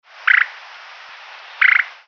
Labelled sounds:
Highland Elaenia (Elaenia obscura)
- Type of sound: song
- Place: Volta Velha, Santa Catarina, Brazil
- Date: 2000-07-15